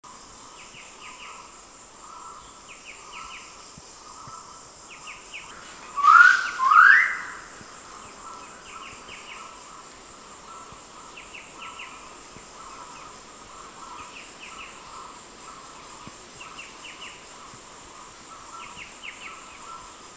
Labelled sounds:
Grey Peacock-Pheasant (Polyplectron bicalcaratum)
- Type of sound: song
- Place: Chong Yen, Mae Wong NP, Thailand
- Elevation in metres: 1340
- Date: 2014-03-07 09:00
- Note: On slope above Umphang Trail, below summit of Chong Yen